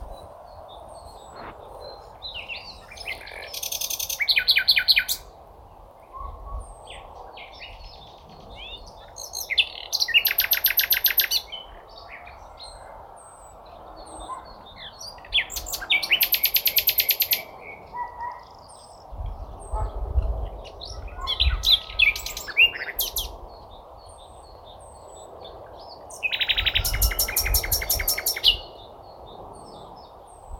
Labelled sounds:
Common Nightingale (Luscinia megarhynchos)
- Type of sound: song
- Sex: male
- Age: adult
- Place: Kupina, Velika Kopanica, Općina Oprisavci, Brod-Posavina County, Croatia
- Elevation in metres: 80
- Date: 2022-04-17 08:30